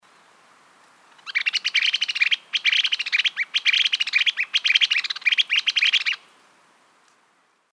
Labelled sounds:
Greater Wagtail-Tyrant (Stigmatura budytoides)
- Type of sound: duet, song
- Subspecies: gracilis
- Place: Lagoa Grande, Pernambuco State, Brazil
- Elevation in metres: 370
- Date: 2001-11-17 07:40
- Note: degraded caatinga